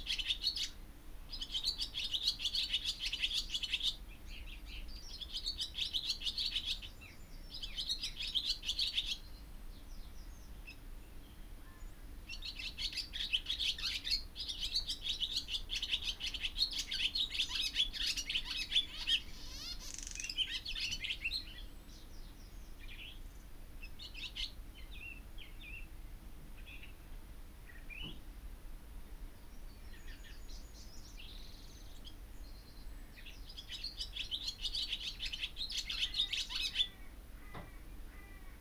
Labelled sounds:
Barn Swallow (Hirundo rustica)
- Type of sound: song